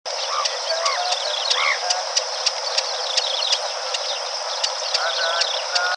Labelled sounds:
Baikal Bush Warbler (Locustella davidi)
- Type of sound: call
- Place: North of Inle Lake, Myanmar
- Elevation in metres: 900
- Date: 2018-04-10 07:30